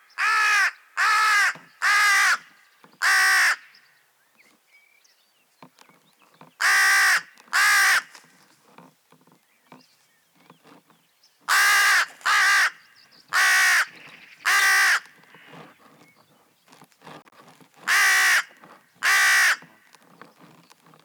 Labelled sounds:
Carrion Crow (Corvus corone)
- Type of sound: call
- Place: Grande-Rivière Château, Jura, Bourgogne-Franche-Comté, France
- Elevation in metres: 1100
- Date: 2021-04-10 07:00